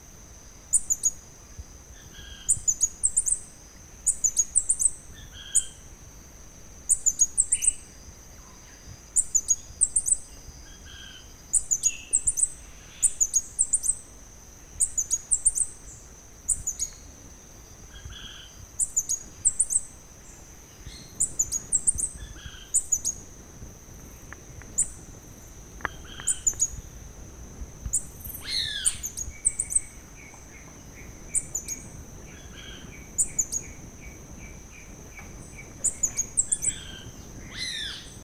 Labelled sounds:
Pearly-breasted Conebill (Conirostrum margaritae)
- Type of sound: song